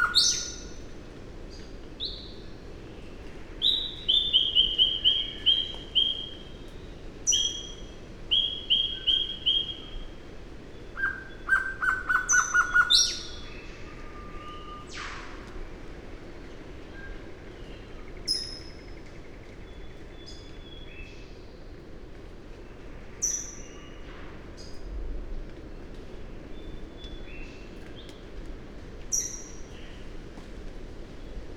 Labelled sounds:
Bower's Shrikethrush (Colluricincla boweri)
- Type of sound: song